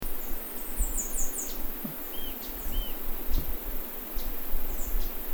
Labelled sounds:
Grey-capped Tyrannulet (Phyllomyias griseocapilla)
- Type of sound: song
- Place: Serra do Lopo, Extrema, Minas Gerais State, Brazil
- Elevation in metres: 1600
- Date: 2013-03-30 11:00